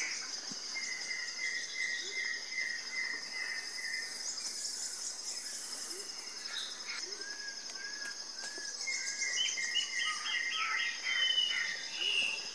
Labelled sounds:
Goeldi's Antbird (Percnostola goeldii)
- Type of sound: song